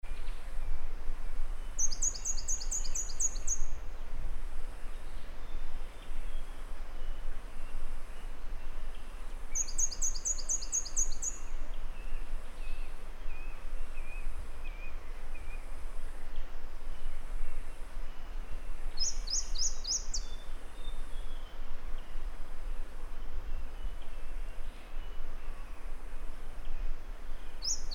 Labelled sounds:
Mistletoebird (Dicaeum hirundinaceum)
- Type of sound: song
- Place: Wooroonooran, Cairns Regional, Queensland, Australia
- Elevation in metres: 360
- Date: 2010-10-12 09:00
- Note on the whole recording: I think this is another Mistletoe bird but need confirmation